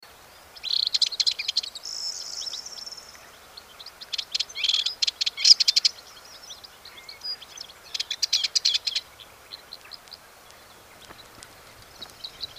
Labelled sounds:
Rüppell's Warbler (Curruca ruppeli)
- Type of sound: song
- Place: Badavut, Ayvalık, Turkey
- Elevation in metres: 10
- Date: 2012-04-07 10:30
- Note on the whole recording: Male singing intermittently whilst foraging on low shrubs